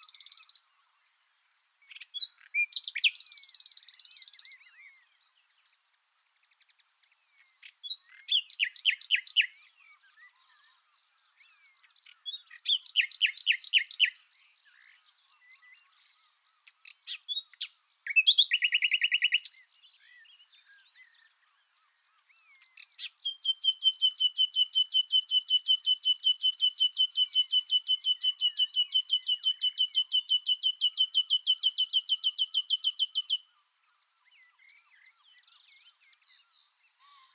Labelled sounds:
Common Nightingale (Luscinia megarhynchos)
- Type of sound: song